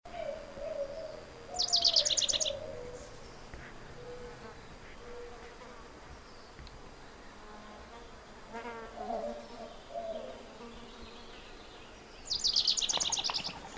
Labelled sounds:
Rufous-crowned Sparrow (Aimophila ruficeps)
- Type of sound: song
- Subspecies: scottii
- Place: Portal, Arizona, United States
- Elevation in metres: 1400
- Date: 2011-06-11 08:28
- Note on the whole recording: divided cut, 1st part